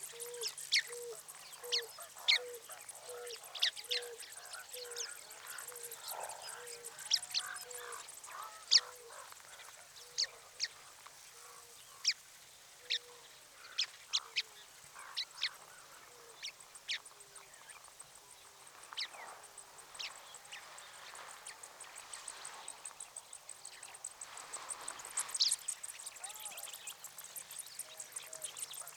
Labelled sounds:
Blyth's Pipit (Anthus godlewskii)
- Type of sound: flight call
- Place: Ögiy, Ulziit, Arkhangai, Mongolia
- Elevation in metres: 1300
- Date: 2022-09-09 08:00